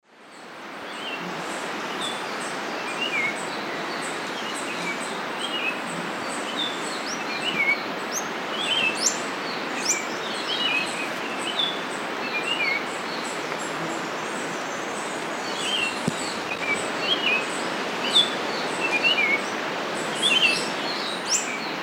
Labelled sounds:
Buff-throated Saltator (Saltator maximus)
- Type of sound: song
- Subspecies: maximus
- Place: Parque Nacional Podocarpus, Bombuscaro, Zamora Chinchipe, Ecuador
- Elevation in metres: 1000
- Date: 2014-12-01 07:00